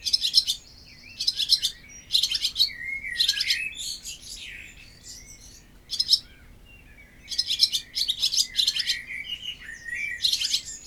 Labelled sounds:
Barn Swallow (Hirundo rustica)
- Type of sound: song